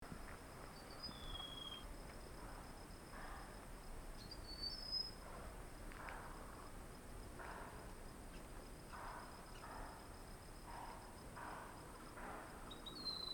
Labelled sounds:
Mountain Tailorbird (Phyllergates cucullatus)
- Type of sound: alarm call, song
- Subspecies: cucullatus
- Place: Bedugul, Tabanan, Bali, Indonesia
- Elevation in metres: 1400
- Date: 2014-10-27 09:30
- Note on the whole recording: A bird in dense forest foraging in low bushes and low parts of bamboos, with others